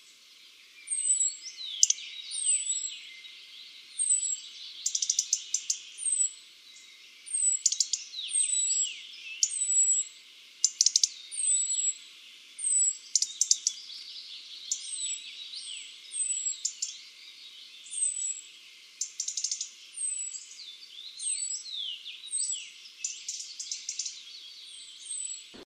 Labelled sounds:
European Robin (Erithacus rubecula)
- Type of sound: alarm call